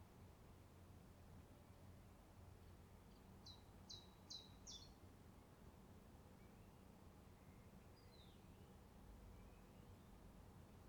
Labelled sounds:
Common Chiffchaff (Phylloscopus collybita)